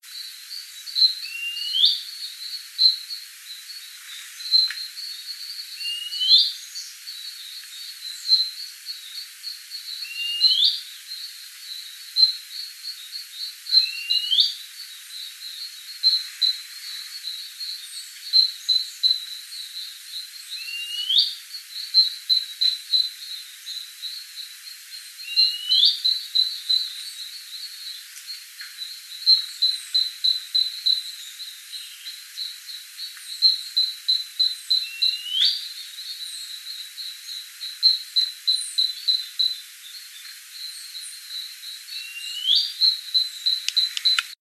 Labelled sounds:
Loja Tyrannulet (Zimmerius flavidifrons)
- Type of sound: call
- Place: Reserva Bosque Hanne, Utuana, Loja, Ecuador
- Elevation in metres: 1400
- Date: 2015-01-16 09:30